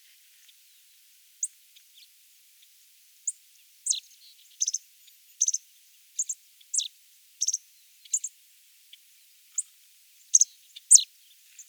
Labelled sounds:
Botteri's Sparrow (Peucaea botterii)
- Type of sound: song, subsong
- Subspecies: botterii
- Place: Mexico City, Federal District, laguna de San Gregorio Atpulco, Mexico
- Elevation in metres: 2200
- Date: 2020-07-20 07:30
- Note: mic parabólico MA1Len 13 en Tascam DR40X